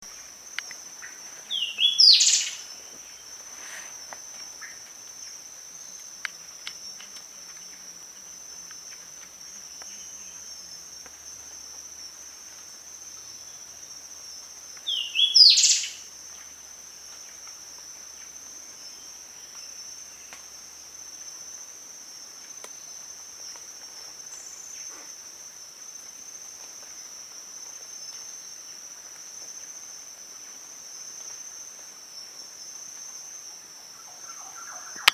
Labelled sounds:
Long-legged Thicketbird (Cincloramphus rufus)
- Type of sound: song
- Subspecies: rufus
- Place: Wainimala, Nadroga-Navosa, Western Division, Fiji
- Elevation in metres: 850
- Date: 2016-07-23 09:00